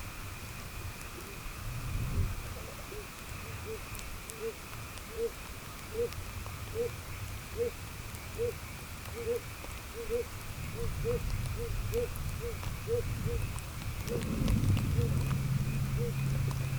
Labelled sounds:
Von Schrenck's Bittern (Ixobrychus eurhythmus)